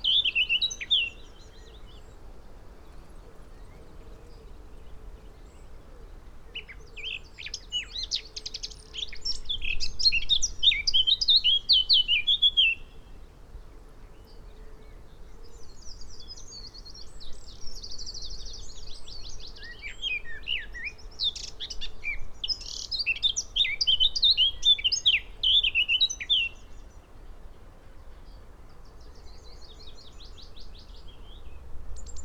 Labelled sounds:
Eurasian Blackcap (Sylvia atricapilla)
- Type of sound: song